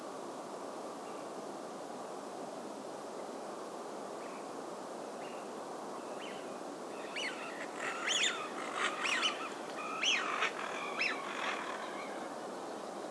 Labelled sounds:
Eurasian Wigeon (Mareca penelope)
- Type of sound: flight call, nocturnal flight call
- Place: Knott End-on-Sea, Fylde, Lancashire, England, United Kingdom
- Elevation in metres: 0
- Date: 2017-10-31 01:17